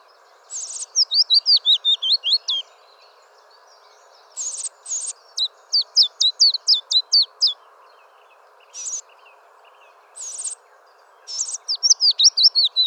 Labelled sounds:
Willow Warbler (Phylloscopus trochilus)